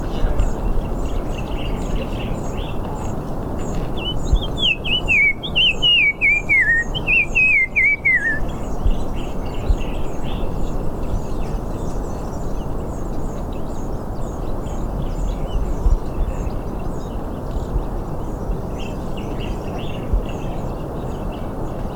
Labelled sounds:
Black-crowned Tchagra (Tchagra senegalus)
- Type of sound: song
- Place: Province de Chtouka Ait Baha, Souss Massa, Morocco
- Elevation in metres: 10
- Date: 2018-03-28 09:30